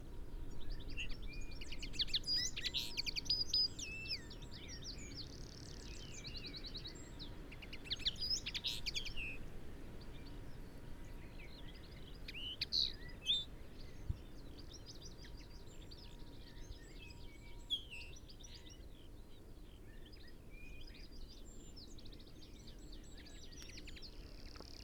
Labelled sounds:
Common Linnet (Linaria cannabina)
- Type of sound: song